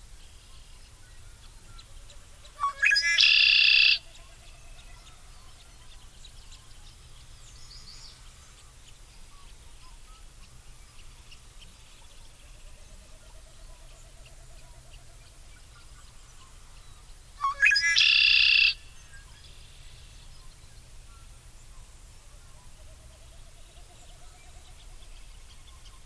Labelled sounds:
Red-winged Blackbird (Agelaius phoeniceus)